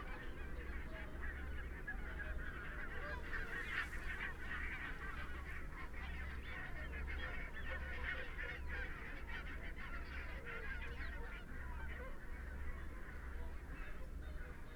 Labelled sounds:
Pink-footed Goose (Anser brachyrhynchus)